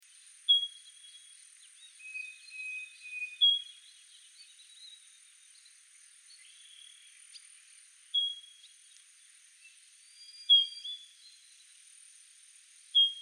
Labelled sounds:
Red-winged Blackbird (Agelaius phoeniceus)
- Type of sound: call
- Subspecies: nyaritensis
- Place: Parque Ecologico Metropolitano, Tepic, Nayarit, Mexico
- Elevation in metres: 900
- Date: 2019-04-24 18:14
- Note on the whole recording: male giving single-note high-pitched calls